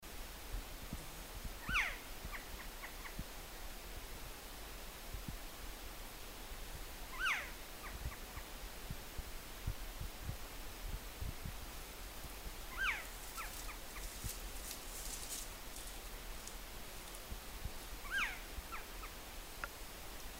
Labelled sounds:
White-tipped Quetzal (Pharomachrus fulgidus)
- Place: Colombia Cuchilla San Lorenzo. Sierra Santa Marta, Colombia
- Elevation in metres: 2200
- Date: 2010-11-22 4:20